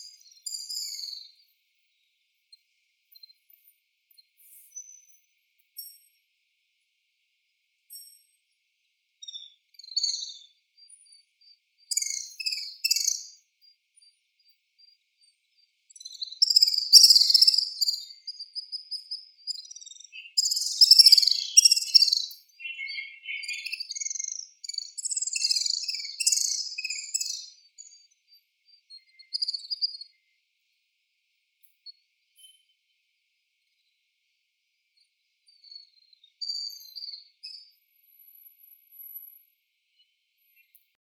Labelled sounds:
House Swift (Apus nipalensis)
- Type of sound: call